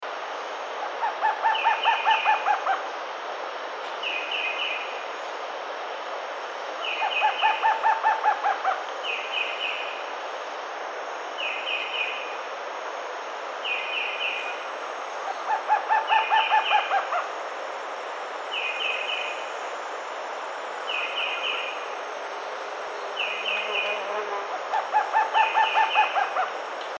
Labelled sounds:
Lattice-tailed Trogon (Trogon clathratus)
- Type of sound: song
- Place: Braulio Carrillo NP, Quebrada Gonzalez HQ, Las Palmas trail, Heredia, Costa Rica
- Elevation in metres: 500
- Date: 2016-12-03 06:41